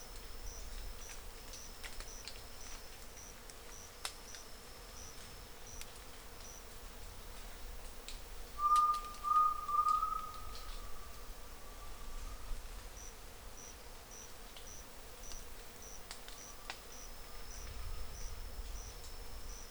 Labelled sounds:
Undulated Tinamou (Crypturellus undulatus)
- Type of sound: song